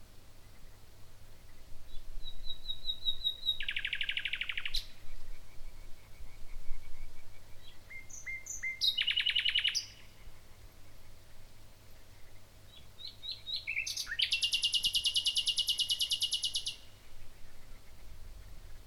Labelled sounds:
Common Nightingale (Luscinia megarhynchos)
- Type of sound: song